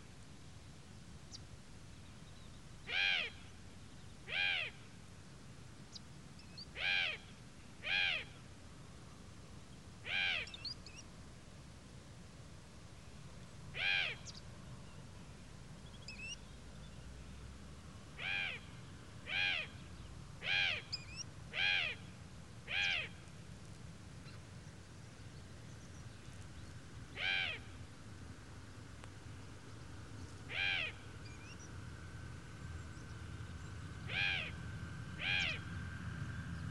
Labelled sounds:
Northern Raven (Corvus corax)
- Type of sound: call